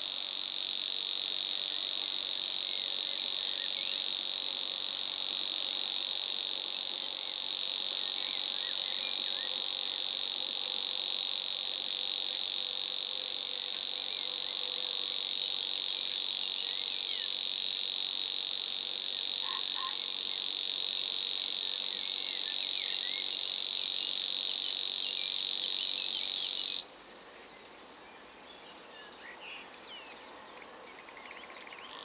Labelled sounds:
Savi's Warbler (Locustella luscinioides)